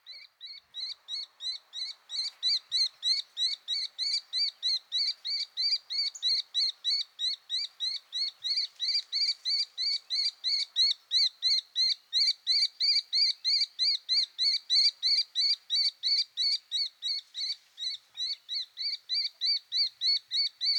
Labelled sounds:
Common Kestrel (Falco tinnunculus)
- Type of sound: call
- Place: Chassey, Côte-d'Or, Bourgogne-Franche-Comté, France
- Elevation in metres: 320
- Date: 2023-09-02 08:00
- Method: in the hand